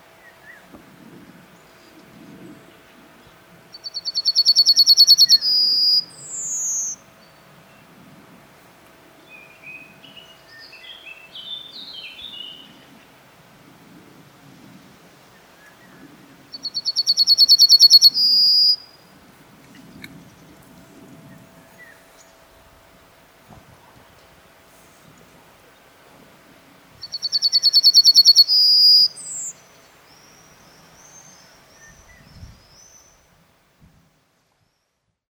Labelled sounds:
Yellowhammer (Emberiza citrinella)
- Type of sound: song